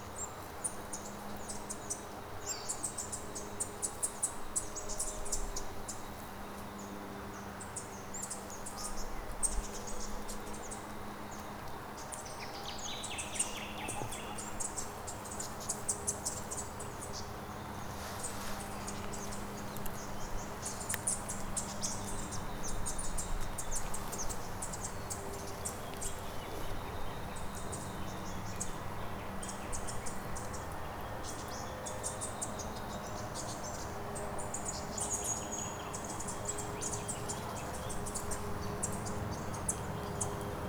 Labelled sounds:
Striated Thornbill (Acanthiza lineata)
- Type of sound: call